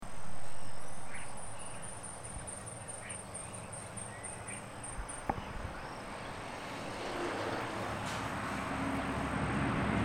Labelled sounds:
Gilded Sapphire (Hylocharis chrysura)
- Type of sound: call
- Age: adult
- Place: Foz do Iguaçu, Foz do Iguaçu, Paraná, Brazil
- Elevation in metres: 180
- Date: 2020-10-17 10:19